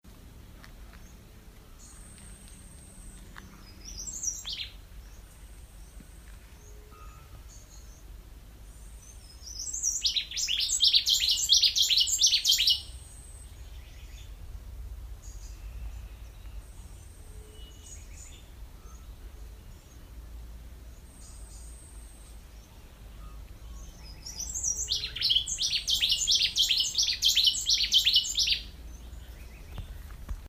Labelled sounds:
Cabanis's Wren (Cantorchilus modestus)
- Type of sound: song
- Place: Hotel El Bosque, Monteverde, Puntarenas, Costa Rica
- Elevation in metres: 1400
- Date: 2016-07-29 06:30